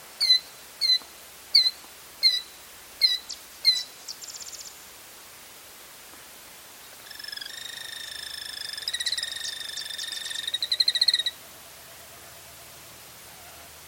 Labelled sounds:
Killdeer (Charadrius vociferus)
- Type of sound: call
- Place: Invermay No. 305 (near Invermay), Division No. 9, Saskatchewan, Canada
- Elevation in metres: 550
- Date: 2013-06-23 00:37
- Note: Modifications: HPF 500 AMP 15